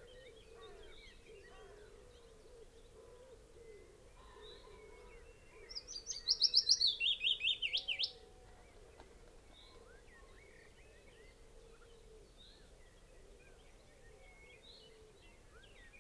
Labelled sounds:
Willow Warbler (Phylloscopus trochilus)
- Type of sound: song